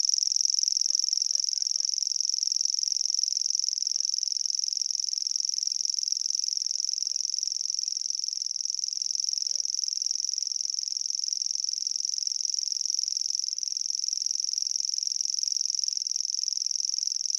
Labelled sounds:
Common Grasshopper Warbler (Locustella naevia)
- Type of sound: song